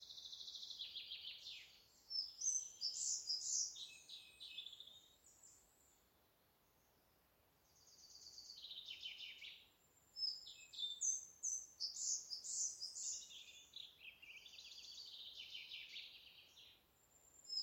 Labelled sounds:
Collared Flycatcher (Ficedula albicollis)
- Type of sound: song
- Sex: male
- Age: adult
- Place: Sila National Park, Province of Cosenza, Calabria, Italy
- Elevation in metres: 1600
- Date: 2022-05-12 13:49